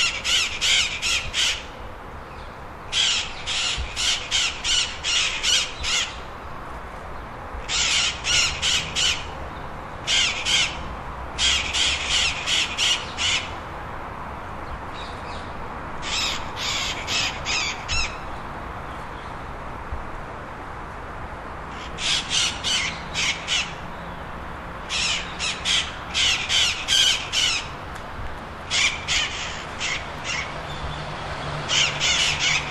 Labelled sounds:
Blue-crowned Parakeet (Thectocercus acuticaudatus)
- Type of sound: call